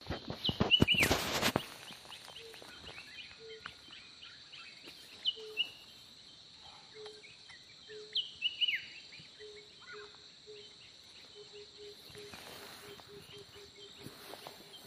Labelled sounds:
Kretschmer's Longbill (Macrosphenus kretschmeri)
- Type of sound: call
- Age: adult
- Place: Amani nature reserve, East Usambara, Tanga, Tanzania
- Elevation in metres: 900
- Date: 2022-11-15 8:33